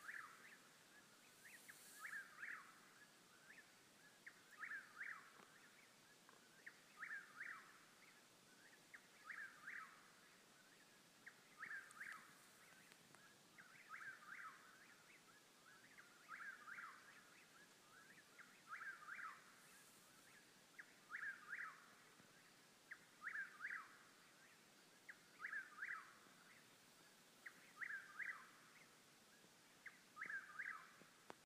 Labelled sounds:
Chuck-will's-widow (Antrostomus carolinensis)
- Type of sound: song
- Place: Kettle Moraine State Forest, Jefferson County, WIsconsin, United States
- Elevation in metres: 300
- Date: 2015-06-05 01:30